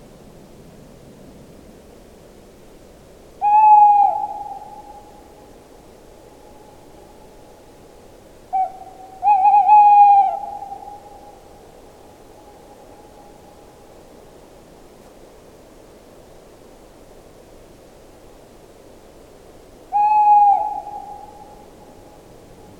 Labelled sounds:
Tawny Owl (Strix aluco)